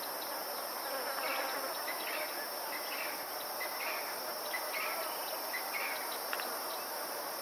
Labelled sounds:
Natal Spurfowl (Pternistis natalensis)
- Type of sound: call
- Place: Brits, Bojanala, North West, South Africa
- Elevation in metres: 1000
- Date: 2016-12-09 11:00
- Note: Bird heard calling from scrubland